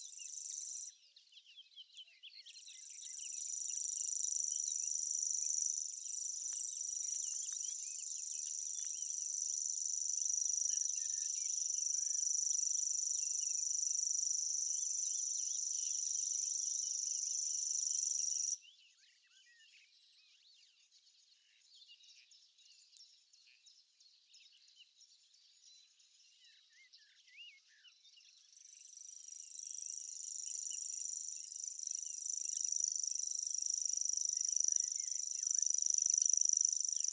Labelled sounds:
Common Grasshopper Warbler (Locustella naevia)
- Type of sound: song